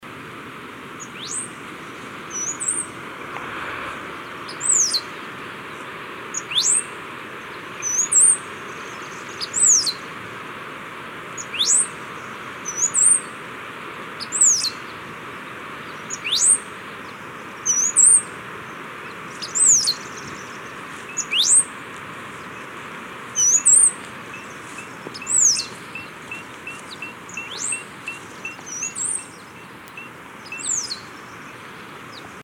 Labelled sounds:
Grey-browed Brushfinch (Arremon assimilis)
- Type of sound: song
- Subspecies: assimilis
- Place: Chimborazo: Oregán, Ecuador
- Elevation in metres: 3200
- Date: 1993-02-09 06:29